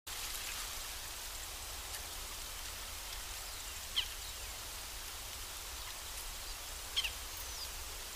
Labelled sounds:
Montagu's Harrier (Circus pygargus)
- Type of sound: call
- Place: bollullos par del condado, huelva, andalucía, Spain
- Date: 2016-06-25